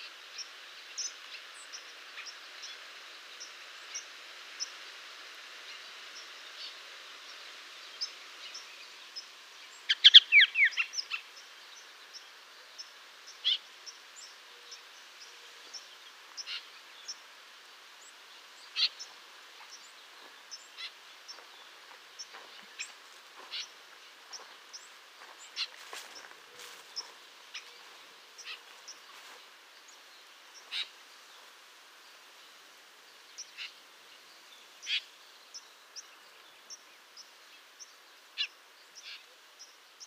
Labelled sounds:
Bullock's Oriole (Icterus bullockii)